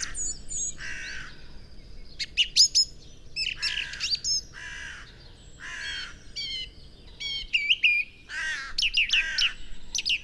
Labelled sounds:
Song Thrush (Turdus philomelos)
- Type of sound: song